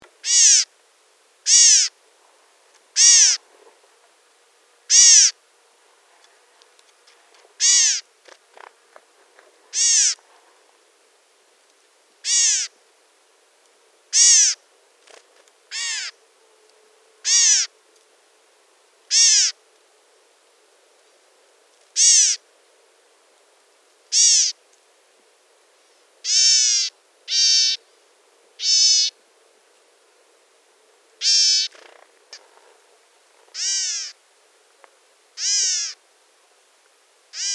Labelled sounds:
Black-capped Gnatcatcher (Polioptila nigriceps)
- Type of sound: call
- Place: Guadalupe Canyon, Hidalgo Co., New Mexico, United States
- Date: 2009-02-15 11:40
- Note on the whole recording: calls from a male bird, part of a pair. These calls a bit shorter that the typical call of this species, which I believe indicates some level of agitation. A couple of more typical calls at 26-29s